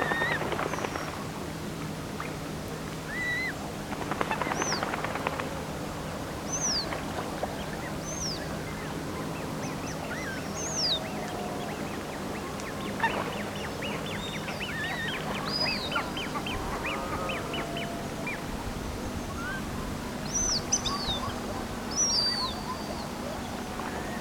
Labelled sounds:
Eurasian Coot (Fulica atra)
- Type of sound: begging call